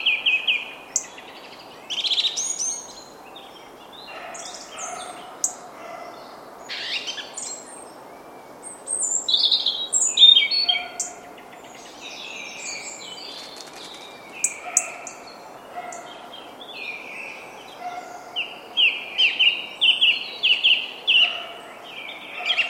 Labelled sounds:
Song Thrush (Turdus philomelos)
- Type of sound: song